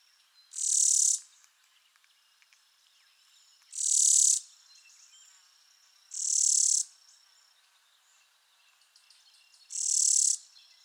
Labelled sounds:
Crescent-chested Warbler (Oreothlypis superciliosa)
- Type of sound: song